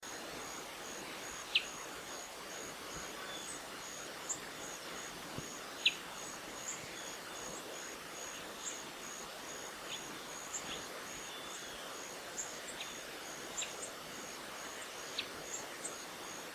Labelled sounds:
Hepatic Tanager (Piranga hepatica)
- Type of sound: call
- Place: Parque Naciones Unidas, Tegucigalpa, Francisco Morazán, Honduras
- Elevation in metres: 1300
- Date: 2015-10-03 08:30